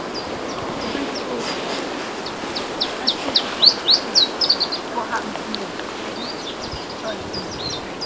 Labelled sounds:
Iberian Chiffchaff (Phylloscopus ibericus)
- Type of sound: song
- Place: North Norfolk District, Norfolk, England, United Kingdom
- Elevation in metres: 10
- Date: 2017-05-16 15:30
- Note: Recorded on Samsung S3 with RecForge app